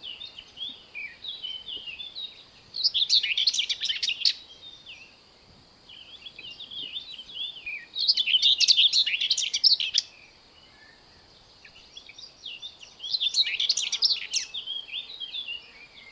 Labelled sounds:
Common Whitethroat (Curruca communis)